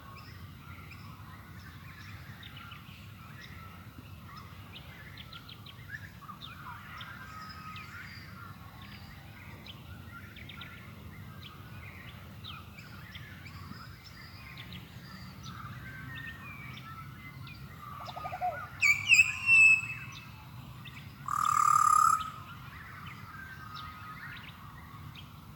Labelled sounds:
Pied Butcherbird (Cracticus nigrogularis)
- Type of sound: dawn song